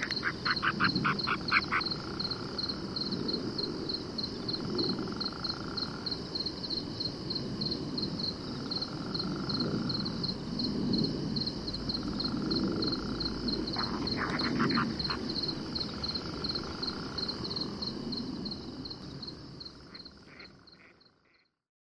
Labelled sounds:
Lichtenstein's Sandgrouse (Pterocles lichtensteinii)